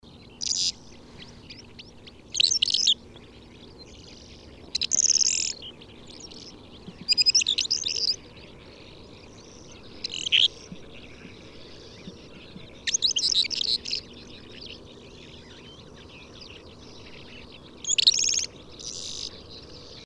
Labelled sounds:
Calandra Lark (Melanocorypha calandra)
- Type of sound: flight call
- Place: Timoneda d'Alfés, Lleida, Catalonia, Spain
- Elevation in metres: 190
- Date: 2014-03-02 09:26
- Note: bird in low flight